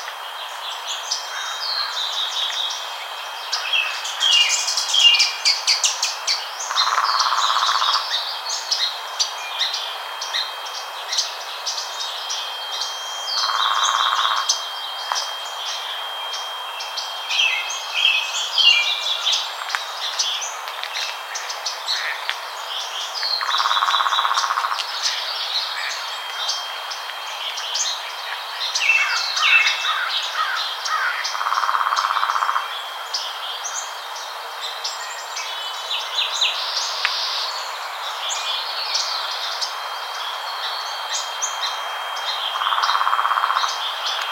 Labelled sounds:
Downy Woodpecker (Dryobates pubescens)
- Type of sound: drumming
- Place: Whitaker Ponds Nature Park, Portland, Multnomah County, Oregon, United States
- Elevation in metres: 0
- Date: 2019-04-06 14:56